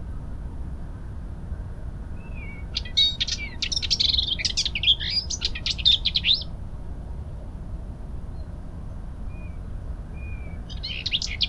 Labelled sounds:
Eastern Subalpine Warbler (Curruca cantillans)
- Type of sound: song